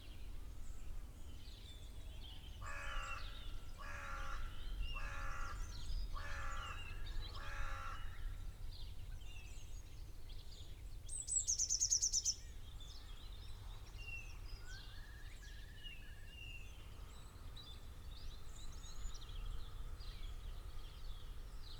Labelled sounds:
Carrion Crow (Corvus corone)
- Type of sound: call
- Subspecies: corone
- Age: adult
- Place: Ryedale District, (near Helperthorpe), North Yorkshire, England, United Kingdom
- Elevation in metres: 80
- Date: 2020-01-25 07:52
- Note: Crow call ... DPA 4060 ... Zoom H5 ... lavs clipped to twigs ... not filtered ... background noise